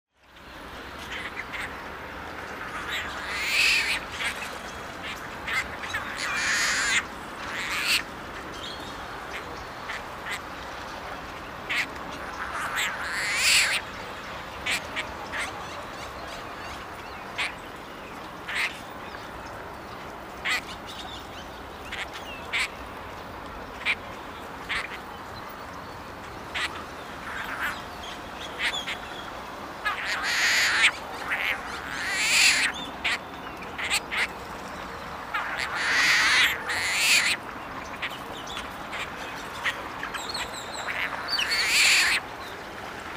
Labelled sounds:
Tricolored Blackbird (Agelaius tricolor)
- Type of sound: song
- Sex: male
- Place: Lindo Lake, Lakeside, San Diego County, California, United States
- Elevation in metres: 120
- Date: 2017-02-11 10:42
- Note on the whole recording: from one singing bird, in noisy city park with many Tricolored & Red-winged Blackbirds and Great-tailed Grackles, perched on tree